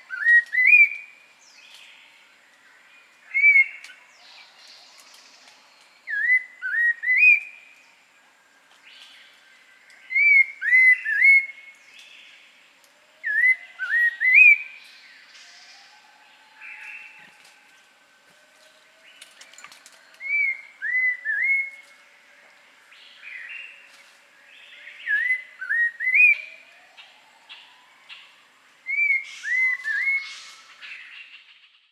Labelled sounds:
Abbott's Babbler (Malacocincla abbotti)
- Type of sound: song